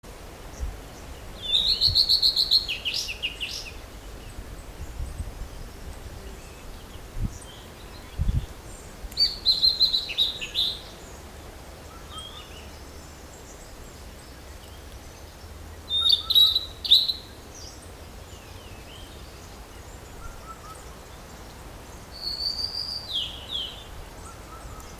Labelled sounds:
Blue-and-white Flycatcher (Cyanoptila cyanomelana)
- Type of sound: song
- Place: Khasanskiy rayon, Primorskiy kray, Russian Federation
- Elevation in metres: 130
- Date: 2016-05-18 10:00